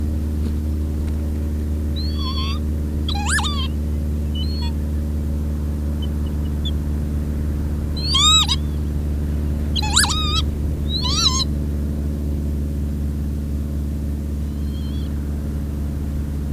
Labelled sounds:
Northern Lapwing (Vanellus vanellus)
- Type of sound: call
- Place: Ireland (near Tacumshane), Wexford, County Wexford, Ireland
- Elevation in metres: 0
- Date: 2021-09-15 07:00